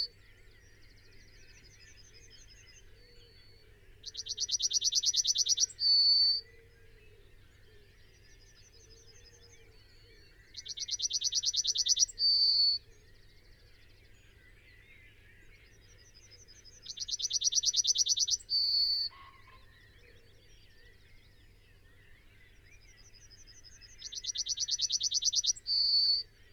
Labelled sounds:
Yellowhammer (Emberiza citrinella)
- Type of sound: song